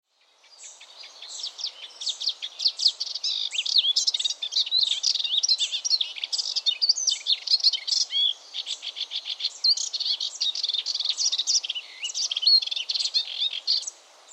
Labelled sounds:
Melodious Warbler (Hippolais polyglotta)
- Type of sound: song
- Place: Veiga da Cruz, Brañas de Laíño, Dodro, A Coruña, Galicia, Spain
- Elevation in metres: 0
- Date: 2022-05-12 13:00